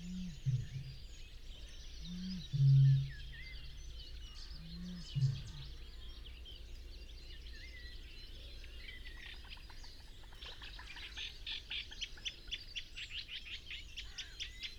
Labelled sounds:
Eurasian Bittern (Botaurus stellaris)
- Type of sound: song